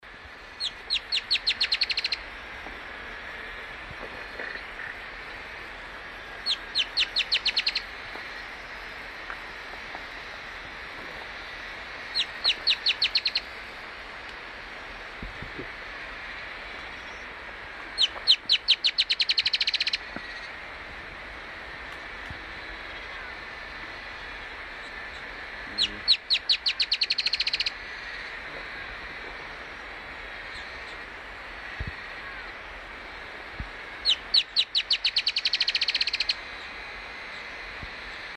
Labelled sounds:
Dusky-tailed Antbird (Drymophila malura)
- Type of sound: song
- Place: Taquaril - Petrópolis - RJ, Brazil
- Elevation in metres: 1050
- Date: 2009-03-21 10:00